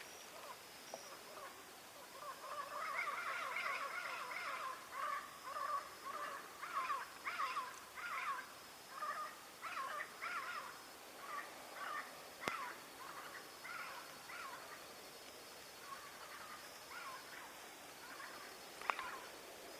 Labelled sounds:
Turquoise-fronted Amazon (Amazona aestiva)
- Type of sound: call, flight call
- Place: Caiapônia, Goiás, Brazil
- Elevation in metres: 700
- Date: 2011-11-18 07:30